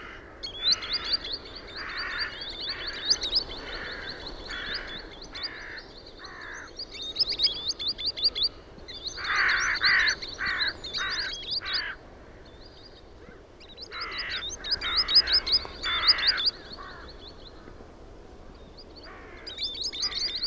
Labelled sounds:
Green Sandpiper (Tringa ochropus)
- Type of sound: flight call
- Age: adult
- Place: Elleholm, Ekholmen, Karlshamn Municipality, Blekinge County, Sweden
- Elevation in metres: 0
- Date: 2023-04-24 10:30